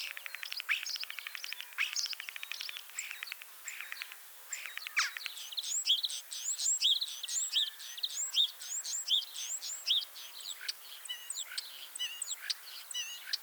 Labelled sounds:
Common Starling (Sturnus vulgaris)